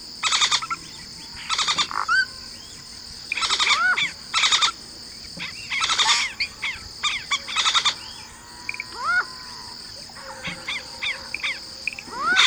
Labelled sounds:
Yellow-rumped Cacique (Cacicus cela)
- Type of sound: call
- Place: Reserva Extrativista Alto Juruá. Pedra Pintada, Brazil
- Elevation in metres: 240
- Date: 1999-09-13 17:00
- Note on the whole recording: Open area behind settlement - nesting colony in isolated tree - includes imitations of other species (e.g. Rupornis magnirostris, Herpetotheres cachinnans, Melanerpes cruentatus)